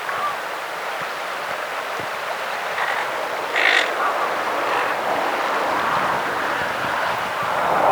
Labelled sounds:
Tufted Duck (Aythya fuligula)
- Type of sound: flight call
- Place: Northeastern Region, Iceland
- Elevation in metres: 280
- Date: 2018-07-28 21:00